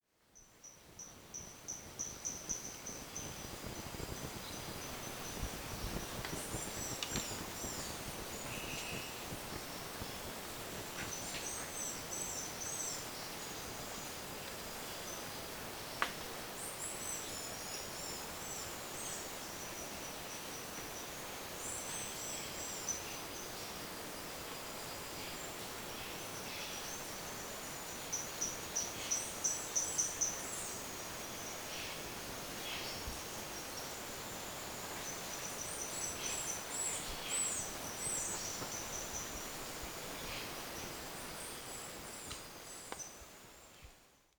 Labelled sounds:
Glistening-green Tanager (Chlorochrysa phoenicotis)
- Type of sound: song
- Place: Reserva Natural río Ñambí, Vereda el Barro, Altaquer, Barbacoas, Nariño., Colombia
- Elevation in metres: 1150
- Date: 2014-01-27 09:55
- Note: Two birds foraging in the subcanopy. Distance: 50 m to mic. ID accurancy: 100%. Habitat: Understory of low montane rain forest. Code: NAMBI _1482. TASCAM DR 100 MKII with Sennheiser ME 66